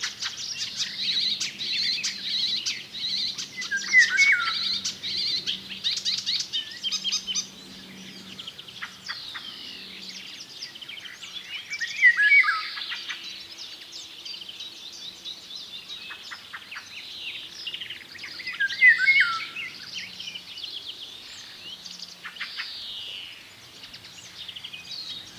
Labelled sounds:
Eurasian Golden Oriole (Oriolus oriolus)
- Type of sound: song